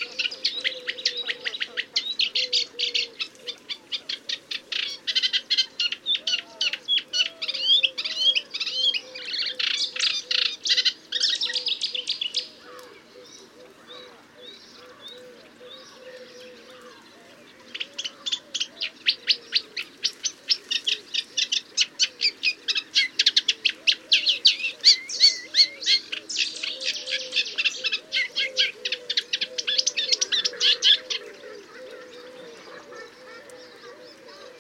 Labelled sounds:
Eurasian Reed Warbler (Acrocephalus scirpaceus)
- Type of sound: song